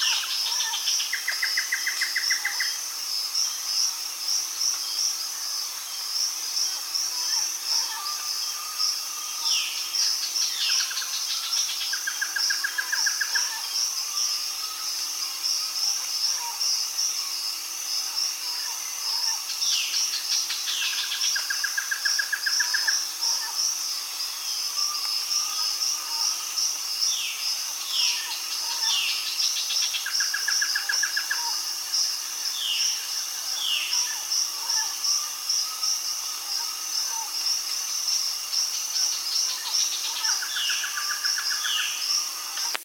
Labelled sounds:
Chattering Gnatwren (Ramphocaenus sticturus)
- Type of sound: song